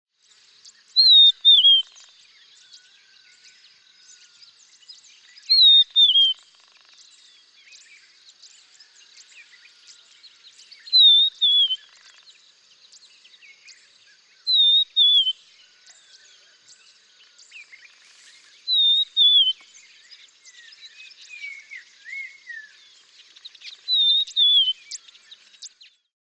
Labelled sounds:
Rufous-naped Lark (Mirafra africana)
- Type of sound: song
- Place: farms west of Chisamba, Central province, Zambia
- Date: 2017-12-04 05:45